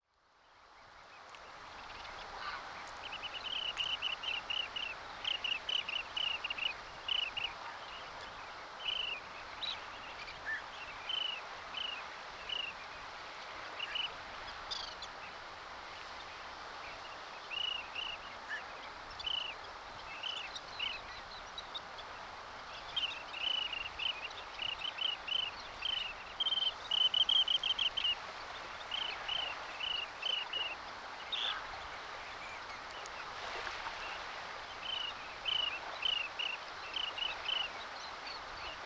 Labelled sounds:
Lesser Sand Plover (Charadrius mongolus)
- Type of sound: call
- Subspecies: mongolus
- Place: Jiuduansha Wetland National Nature Reserve, Shanghai, China
- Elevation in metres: 0
- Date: 2023-09-07 18:27
- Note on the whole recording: most likely ID